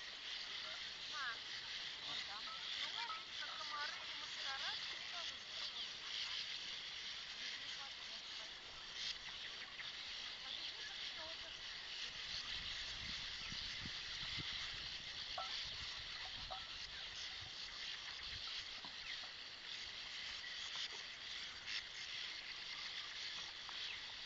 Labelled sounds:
Sand Martin (Riparia riparia)